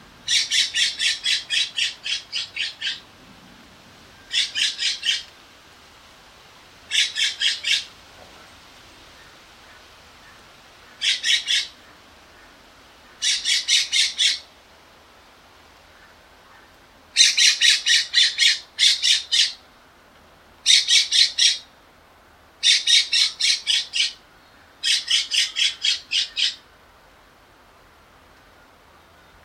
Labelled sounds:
California Scrub Jay (Aphelocoma californica)
- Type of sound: call